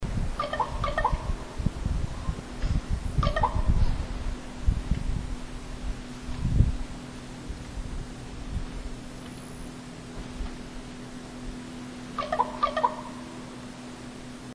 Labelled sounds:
Northern Raven (Corvus corax)
- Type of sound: call
- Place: Hakai, Calvert Island, BC, Canada
- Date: 2012-06-15 09:00